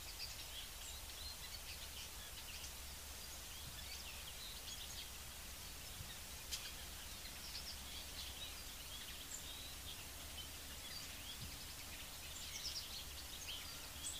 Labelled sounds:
Common Linnet (Linaria cannabina)